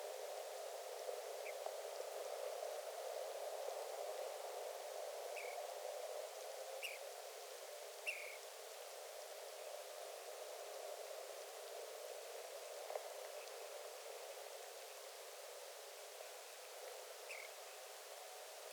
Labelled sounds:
Eurasian Dotterel (Charadrius morinellus)
- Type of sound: call
- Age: adult
- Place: Bédoin, Vaucluse, Provence-Alpes-Côte d'Azur, France
- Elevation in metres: 1800
- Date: 2021-04-15 13:00